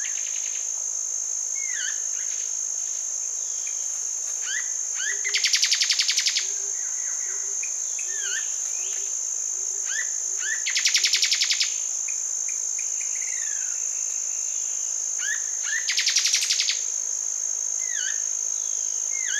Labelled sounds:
Bluish-slate Antshrike (Thamnomanes schistogynus)
- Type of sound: call